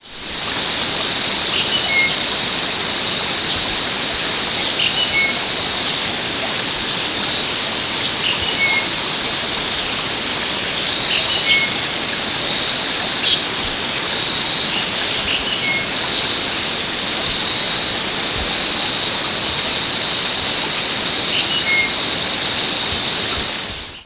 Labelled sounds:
Chestnut Bulbul (Hemixos castanonotus)
- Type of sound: song
- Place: Hong Kong, Tai Po Kau, New Territories, China
- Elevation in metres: 160
- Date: 1991-04-09
- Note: In my recently digitised cassette tapes I came across this recording, which was not labeled. Anyone suggestions what can be heard here? Suggestions are welcome!